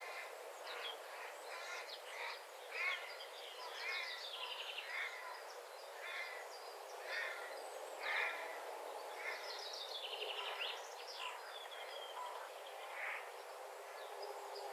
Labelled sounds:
Eurasian Jay (Garrulus glandarius)
- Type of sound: call
- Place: Neuburg-Schrobenhausen (near Neuburg), Oberbayern, Bayern, Germany
- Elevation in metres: 380
- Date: 2015-03-25 08:00
- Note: by the rim of mixed forest in an 'snag-tree area'-- sound was trapped! ..."Vielen Dank an Maximilian R.!! -der meinen recorder Vorort Brachte" ---- these calls I know from " part of 'spring song' " from Garrulus glandarius